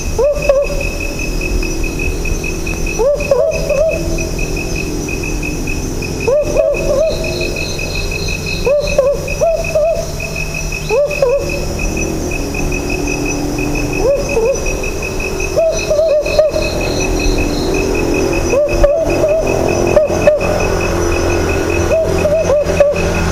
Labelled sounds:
Timor Boobook (Ninox fusca)
- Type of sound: song